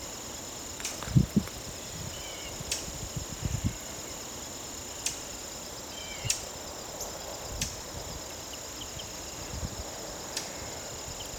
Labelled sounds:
Brown Thrasher (Toxostoma rufum)
- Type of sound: call
- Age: adult
- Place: Higbee Beach, Cape May, New Jersey, United States
- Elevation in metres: 0
- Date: 2019-10-21 10:00
- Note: Natural vocalization of 'chew' call from a line of bushes boarding a grassy meadow